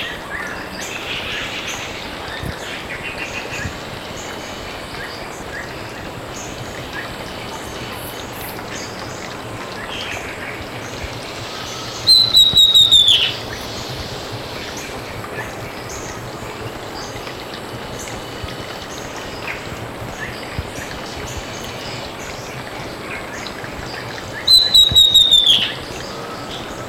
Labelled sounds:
Southern Chestnut-tailed Antbird (Sciaphylax hemimelaena)
- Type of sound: song